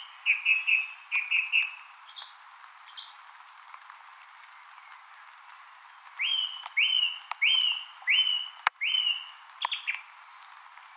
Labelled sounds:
Song Thrush (Turdus philomelos)
- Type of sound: song